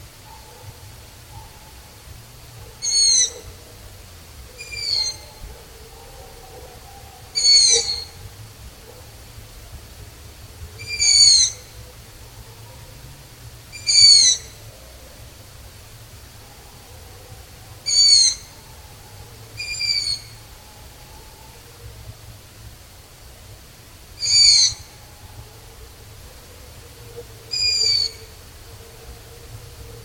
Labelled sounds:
Long-eared Owl (Asio otus)
- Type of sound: begging call